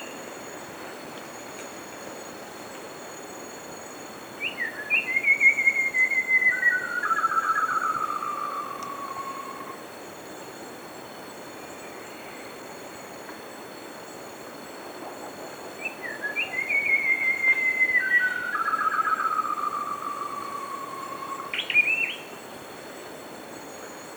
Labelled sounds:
White-browed Shama (Copsychus luzoniensis)
- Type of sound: song